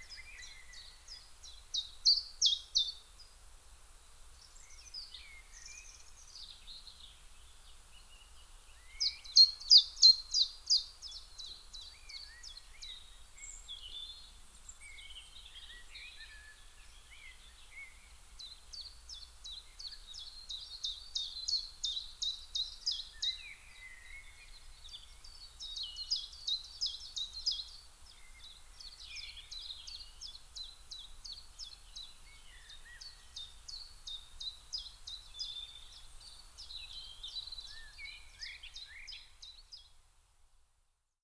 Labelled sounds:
Common Chiffchaff (Phylloscopus collybita)
- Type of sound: song